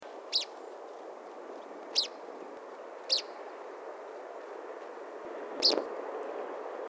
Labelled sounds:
Richard's Pipit (Anthus richardi)
- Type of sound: call
- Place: River Rhine floodplains, Wageningen, Netherlands
- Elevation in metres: 0
- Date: 2008-11-29 09:30